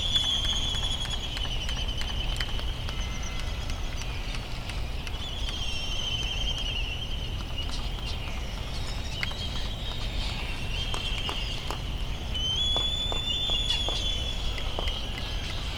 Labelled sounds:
Laysan Albatross (Phoebastria immutabilis)